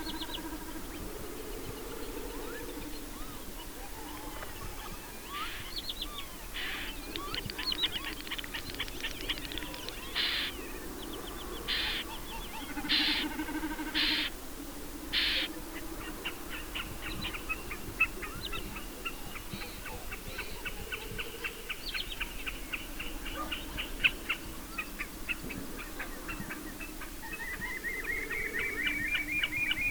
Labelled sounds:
Great Snipe (Gallinago media)
- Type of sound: song